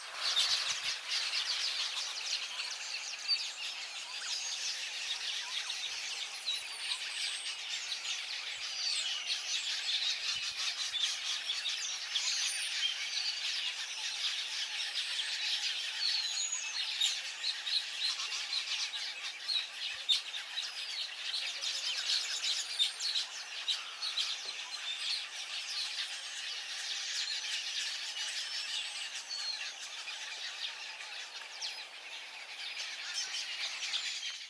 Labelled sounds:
Red-billed Quelea (Quelea quelea)
- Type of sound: call
- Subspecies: quelea
- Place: Lagune de Somone, Thiès, Senegal
- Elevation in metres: 0
- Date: 2017-10-10 06:45
- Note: Several hundred birds at dawn in mangrove, before taking off from the roost